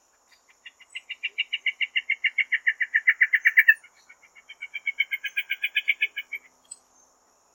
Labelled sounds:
Black-hooded Antshrike (Thamnophilus bridgesi)
- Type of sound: song
- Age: adult
- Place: Provincia de Puntarenas, Costa Rica
- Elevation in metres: 30
- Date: 2018-04-11 07:00